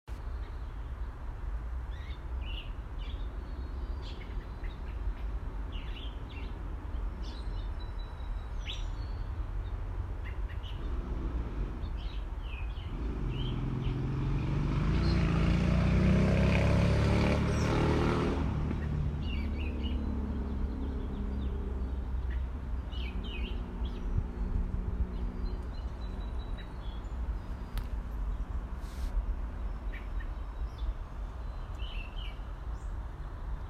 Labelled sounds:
American Robin (Turdus migratorius)
- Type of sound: song
- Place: San Francisco Peninsula (near San Francisco), San Francisco County, California, United States
- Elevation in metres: 80
- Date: 2020-06-03 08:00